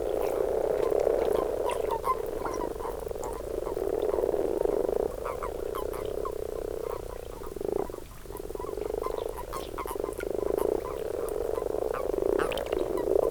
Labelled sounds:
Common Frog (Rana temporaria)
- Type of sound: advertisement call